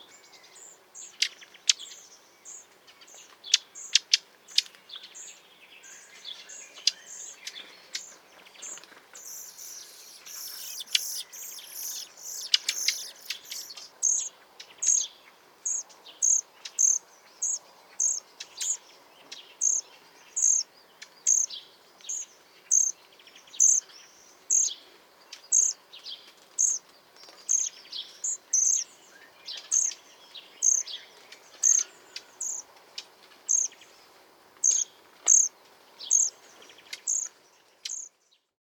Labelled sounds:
European Pied Flycatcher (Ficedula hypoleuca)